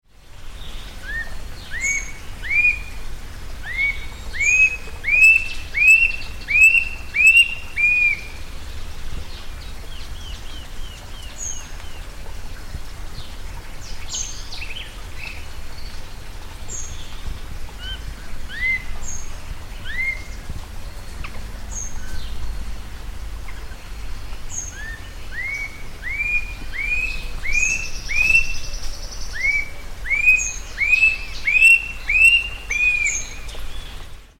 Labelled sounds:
Grey-hooded Attila (Attila rufus)
- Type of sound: song
- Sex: male
- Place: Hotel Donati, Itatiaia NP, Rio de Janeiro state, Brazil
- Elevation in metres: 950
- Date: 2000-08-01 09:00